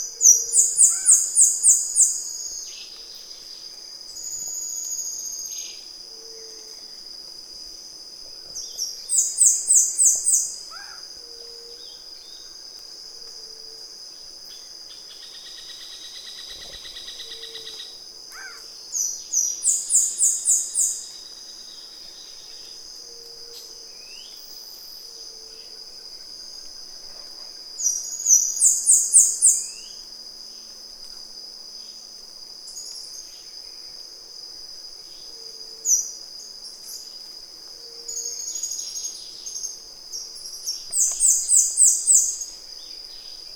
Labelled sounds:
Saffron-billed Sparrow (Arremon flavirostris)
- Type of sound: song